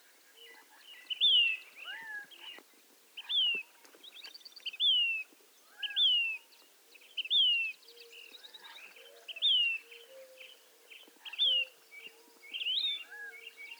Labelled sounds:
Say's Phoebe (Sayornis saya)
- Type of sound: song